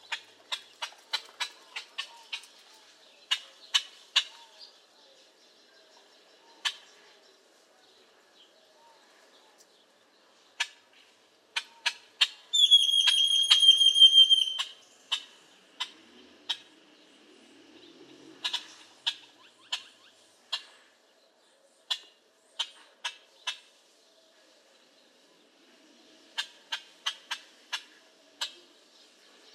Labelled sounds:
Great-tailed Grackle (Quiscalus mexicanus)